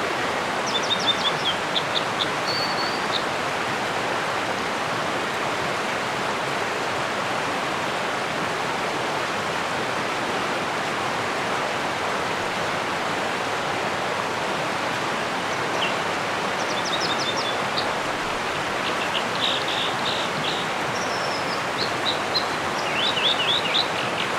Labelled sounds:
American Dipper (Cinclus mexicanus)